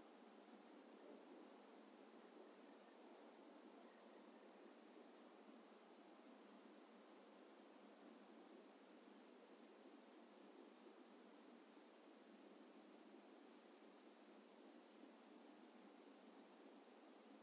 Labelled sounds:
Common Blackbird (Turdus merula)
- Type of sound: call